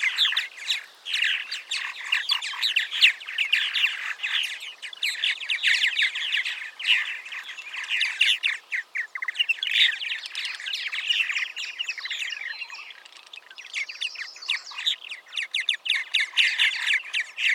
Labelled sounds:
Purple Martin (Progne subis)